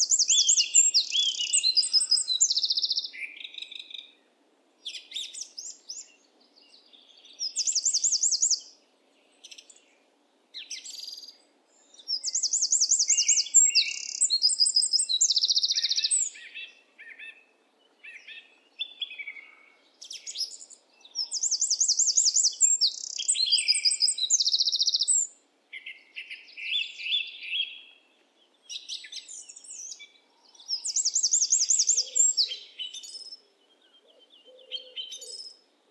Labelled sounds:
Eurasian Wren (Troglodytes troglodytes)
- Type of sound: song